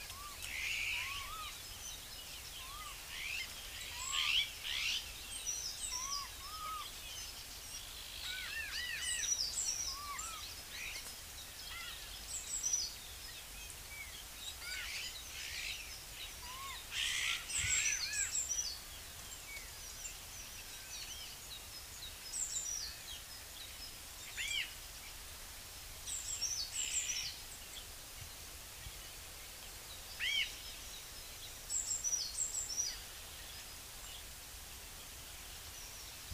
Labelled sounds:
Iberian Magpie (Cyanopica cooki)
- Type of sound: call